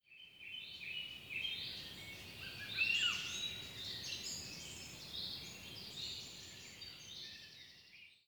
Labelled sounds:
Northern Goshawk (Accipiter gentilis)
- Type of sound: call, wailing call
- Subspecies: gentilis
- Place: Naturpark Stromberg-Heuchelberg, Baden-Württemberg, Germany
- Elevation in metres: 400
- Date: 2020-05-17 06:51